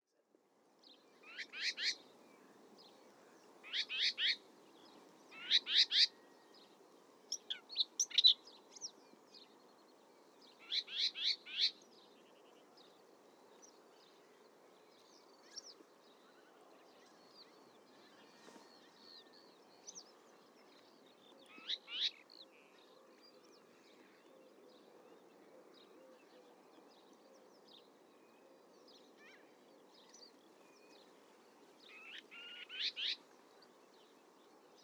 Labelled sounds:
Common Whitethroat (Curruca communis)
- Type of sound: alarm call
- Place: Arrondissement des Sables-d'Olonne (near Beauvoir-sur-Mer), Vendée, Pays de la Loire, Lim30, Les Couères, France
- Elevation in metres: 0
- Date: 2022-04-18 10:41